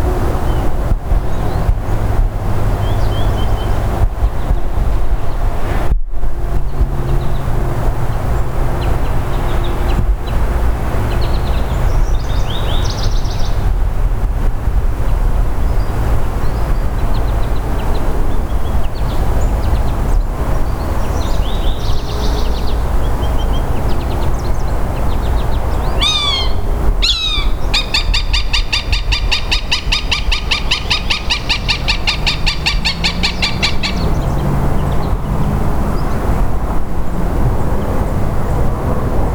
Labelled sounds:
Cooper's Hawk (Accipiter cooperii)